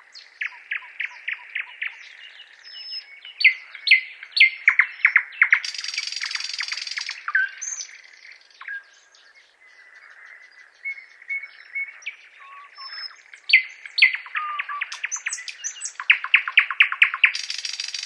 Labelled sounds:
Thrush Nightingale (Luscinia luscinia)
- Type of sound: song